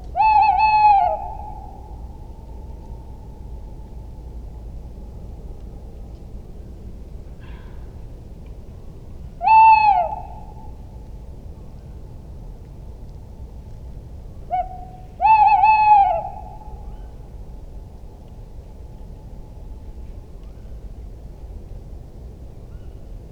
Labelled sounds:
Tawny Owl (Strix aluco)
- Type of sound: song